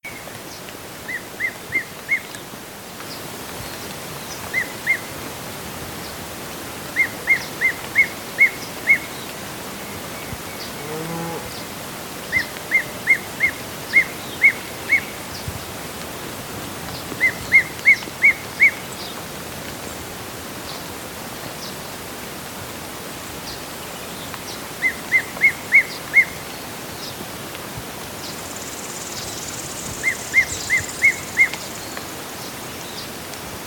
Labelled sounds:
Smoky Bush Tyrant (Myiotheretes fumigatus)
- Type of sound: call
- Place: Amazonas: between Leimebamba and Abra Barro Negro, 3300 m, Peru
- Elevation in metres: 3300
- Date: 2013-08-14 08:30